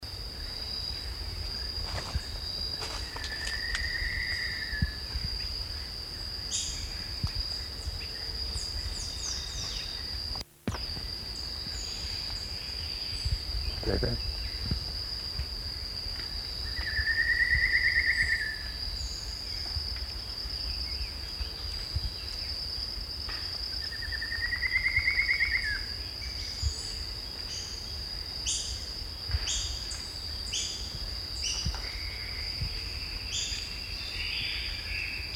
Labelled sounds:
Rusty-breasted Antpitta (Grallaricula ferrugineipectus)
- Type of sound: song
- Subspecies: ferrugineipectus
- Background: Ramphastos sulfuratus (song), Anabacerthia striaticollis (calls), Henicorhina (song)
- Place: Magdalena: San Lorenzo ridge, Sierra Nevada de Santa Marta, Colombia
- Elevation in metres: 1775
- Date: 2007-02-12 17:30
- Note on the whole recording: First 10 s natural, rest after playback. Humid forest. Krabbe (2008) cut 1. Tape reference: A 651-652, -674